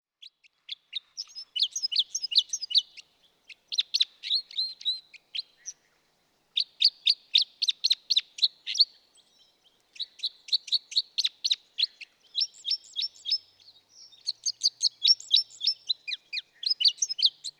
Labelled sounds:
Red Crossbill (Loxia curvirostra)
- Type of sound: song
- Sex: male
- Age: adult
- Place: Korvbo, Falun Municipality, Dalarnas län, Sweden
- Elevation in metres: 140
- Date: 2022-02-20 11:00